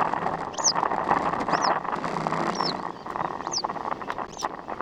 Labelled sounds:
Western Yellow Wagtail (Motacilla flava)
- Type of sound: call
- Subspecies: flava
- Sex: male
- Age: adult
- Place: Baile na Cille, Cataibh, Na Gaidhealtachd, Scotland, United Kingdom
- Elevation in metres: 30
- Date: 2023-05-19 16:12
- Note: Vagrant Blue-headed Wagtail ssp flava